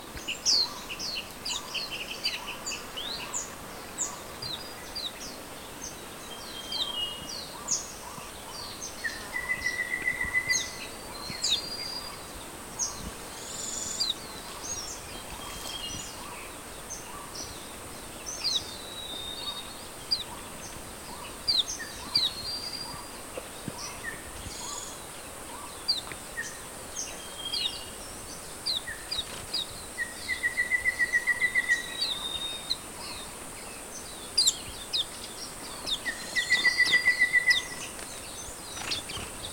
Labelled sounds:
Chestnut-flanked White-eye (Zosterops erythropleurus)
- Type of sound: call
- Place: Doi Lang, near Upper Army Checkpoint, Thailand
- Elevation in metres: 2000
- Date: 2014-02-26 14:15
- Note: Small flock in small trees along the road, on western ridge on Burmese border at 2000m